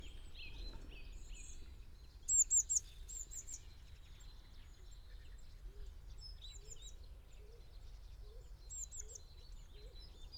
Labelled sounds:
Eurasian Blue Tit (Cyanistes caeruleus)
- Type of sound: call
- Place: Ryedale District (near West Lutton), North Yorkshire, England, United Kingdom
- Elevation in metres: 100
- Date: 2017-01-20 08:15